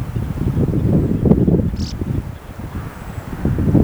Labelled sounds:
Ring Ouzel (Turdus torquatus)
- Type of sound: flight call
- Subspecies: torquatus
- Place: St. Abb's Head, Scotland, United Kingdom
- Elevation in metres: 20
- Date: 2023-10-08 12:53